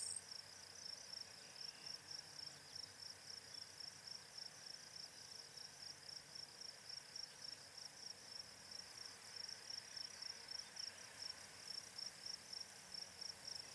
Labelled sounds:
Grasshopper Sparrow (Ammodramus savannarum)
- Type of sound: song